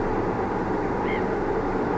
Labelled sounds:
Black-headed Gull (Chroicocephalus ridibundus)
- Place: Grabels, Hérault, Occitanie, France
- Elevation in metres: 100
- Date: 2021-03-01 20:00
- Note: Maybe Larus or something like that?